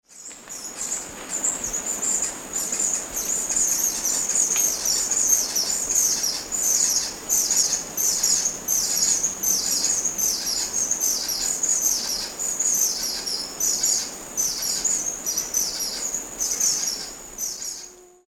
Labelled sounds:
White-whiskered Puffbird (Malacoptila panamensis)
- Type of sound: begging calls?
- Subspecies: poliopis
- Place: Esmeraldas: Awacachi Biological Corridor, Río Bogotá area, Ecuador
- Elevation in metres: 100